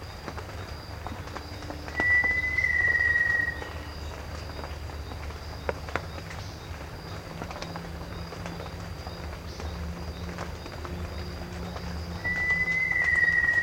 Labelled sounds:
Little Tinamou (Crypturellus soui)
- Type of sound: song